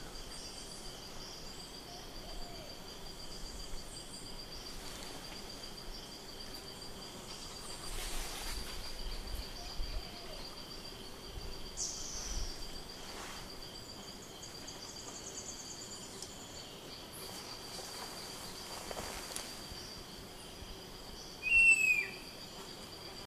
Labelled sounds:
Scaled Fruiteater (Ampelioides tschudii)
- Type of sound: song